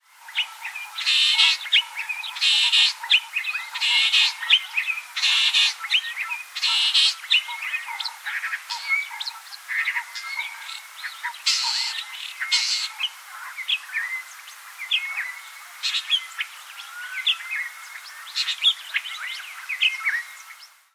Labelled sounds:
Southern Fiscal (Lanius collaris)
- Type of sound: song
- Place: Port Alfred, Western District, Eastern Cape, South Africa
- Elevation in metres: 0
- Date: 2017-11-28 08:28
- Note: Calling from dead tree in mixed scrub and woodland